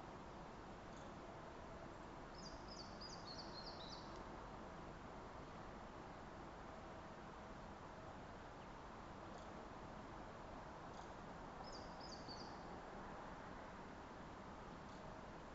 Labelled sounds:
Red-breasted Flycatcher (Ficedula parva)